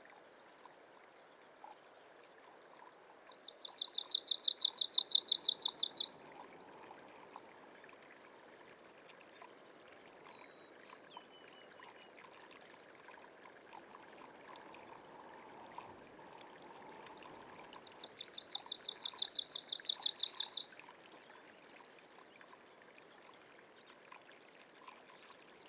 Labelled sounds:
Arctic Warbler (Phylloscopus borealis)
- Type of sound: song